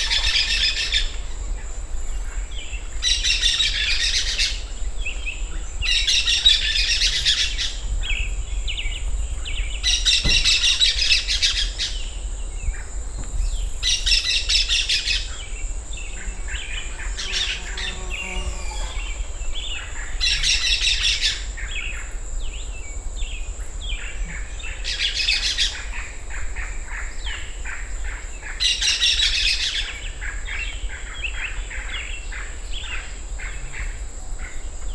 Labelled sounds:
Cobalt-winged Parakeet (Brotogeris cyanoptera)
- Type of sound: call